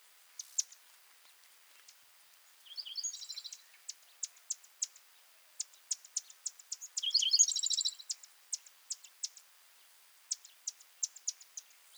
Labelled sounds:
Black-throated Sparrow (Amphispiza bilineata)
- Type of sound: song